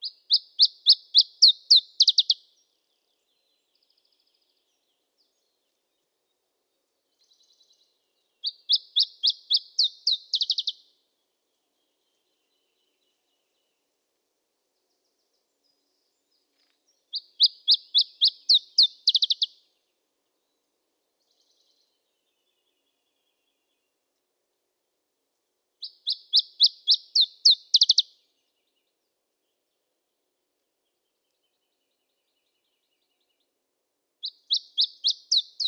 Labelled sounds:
Iberian Chiffchaff (Phylloscopus ibericus)
- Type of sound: song